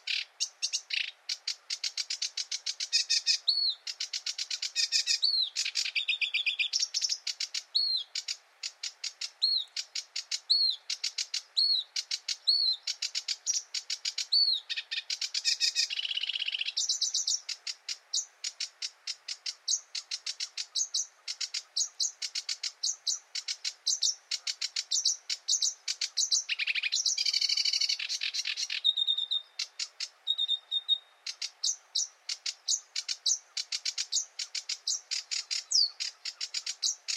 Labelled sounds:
Sedge Warbler (Acrocephalus schoenobaenus)
- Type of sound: song